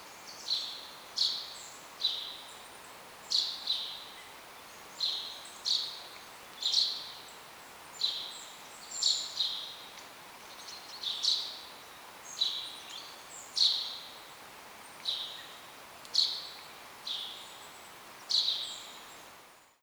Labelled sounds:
Common Chaffinch (Fringilla coelebs)
- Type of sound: call